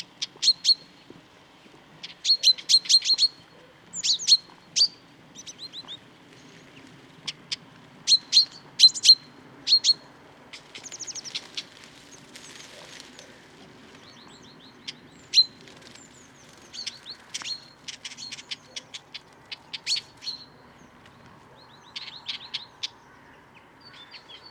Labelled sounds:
Red-backed Shrike (Lanius collurio)